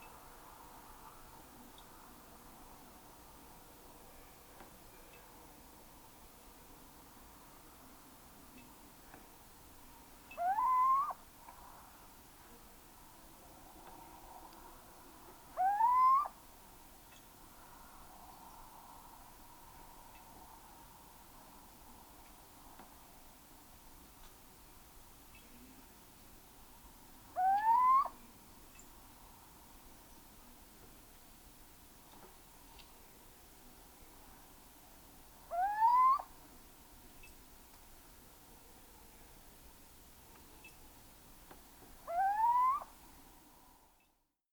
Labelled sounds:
Little Owl (Athene noctua)
- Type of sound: call